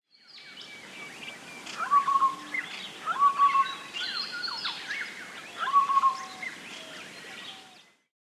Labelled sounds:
Peaceful Dove (Geopelia placida)
- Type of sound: call
- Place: Murrawombie, Bogan Shire Council, New South Wales, Australia
- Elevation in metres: 160
- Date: 2020-09-01 07:00